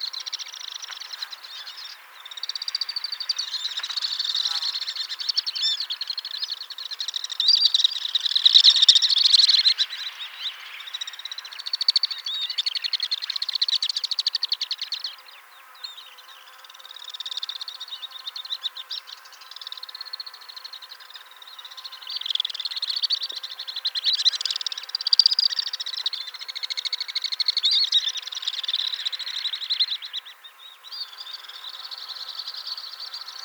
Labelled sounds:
Alpine Swift (Tachymarptis melba)
- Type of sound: flight call